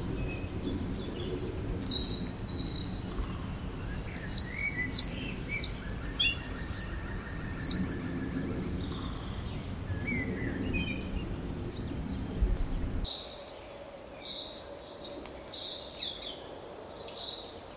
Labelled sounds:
Collared Flycatcher (Ficedula albicollis)
- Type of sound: song